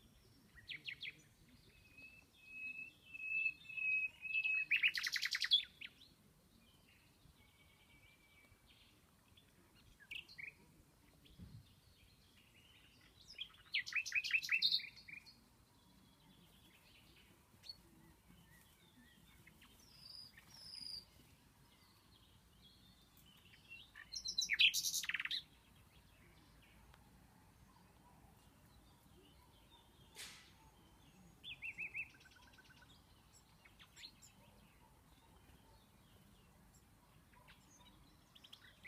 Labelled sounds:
Common Nightingale (Luscinia megarhynchos)
- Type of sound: song